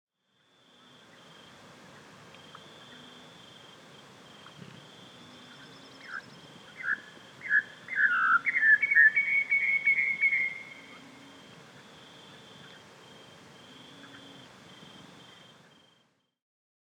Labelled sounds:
Spiny-cheeked Honeyeater (Acanthagenys rufogularis)
- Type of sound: song
- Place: Paroo Darling National Park, New South Wales, Australia
- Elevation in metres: 120
- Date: 2020-08-30 18:00